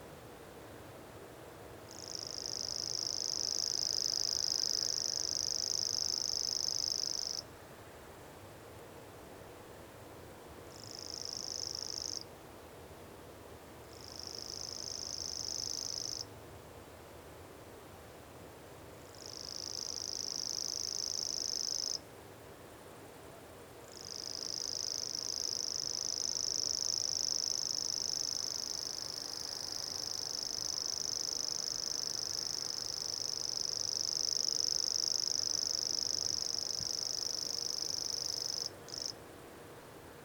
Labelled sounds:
Common Grasshopper Warbler (Locustella naevia)
- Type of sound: song
- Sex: male
- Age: adult
- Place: Gmina Podegrodzie (near Nowy Sacz), nowosądecki, Małopolskie, Poland
- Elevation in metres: 300
- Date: 2021-07-17 20:00